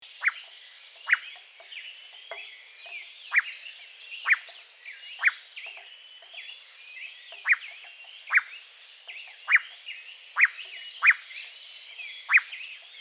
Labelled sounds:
Mexican Whip-poor-will (Antrostomus arizonae)
- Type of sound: call
- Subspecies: arizonae
- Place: Barfoot Junction, Cochise Co., Arizona, United States
- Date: 2009-05-20 05:10